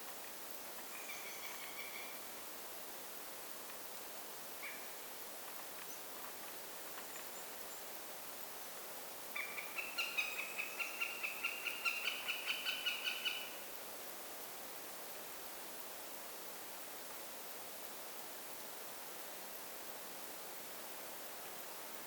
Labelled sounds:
Northern Goshawk (Accipiter gentilis)
- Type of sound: song
- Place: Gazeran, Yvelines, Île-de-France, France
- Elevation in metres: 180
- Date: 2021-02-13 08:00